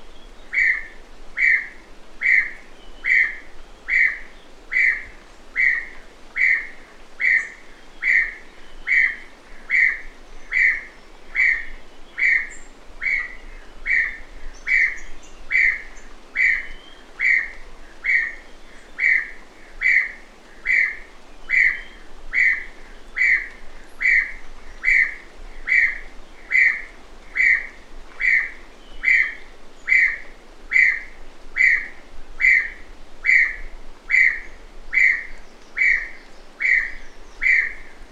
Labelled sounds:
Tawny-breasted Tinamou (Nothocercus julius)
- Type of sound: song